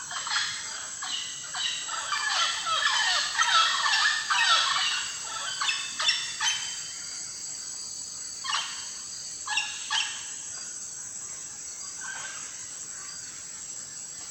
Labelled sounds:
Southern Mealy Amazon (Amazona farinosa)
- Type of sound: song